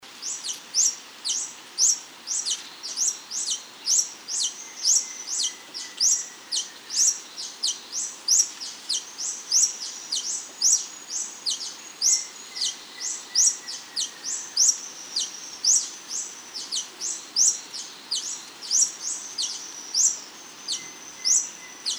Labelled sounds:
Scale-throated Hermit (Phaethornis eurynome)
- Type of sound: song
- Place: Serra dos Orgaos National Park. Teresopolis, Brazil
- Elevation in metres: 1400
- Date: 1999-06-29 06:50
- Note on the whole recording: Trilha da Pedra do Sino - montane forest - different individual from that recorded in XC232820 but singing nearby